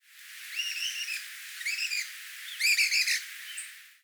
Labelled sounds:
Chilean Elaenia (Elaenia chilensis)
- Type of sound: call
- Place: Reserva Nacional Altos de Lircay, VII Region., Chile
- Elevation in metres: 1700
- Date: 2018-10-07 17:30